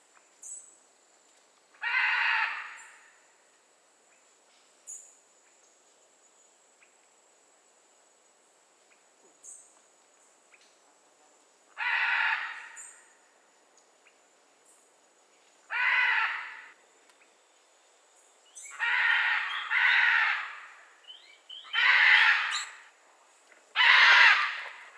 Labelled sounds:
Red-and-green Macaw (Ara chloropterus)
- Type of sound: call